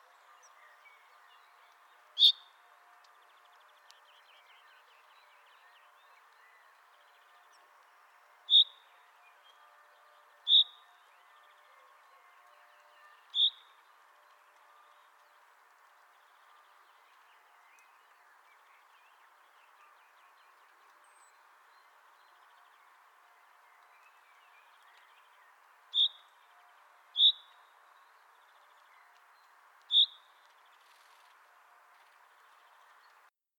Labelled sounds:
Common Chaffinch (Fringilla coelebs)